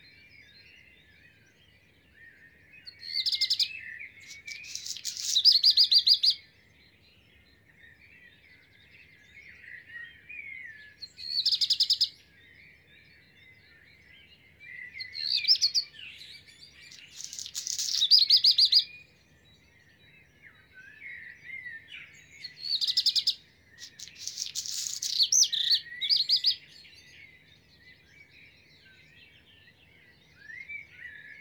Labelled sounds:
Black Redstart (Phoenicurus ochruros)
- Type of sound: song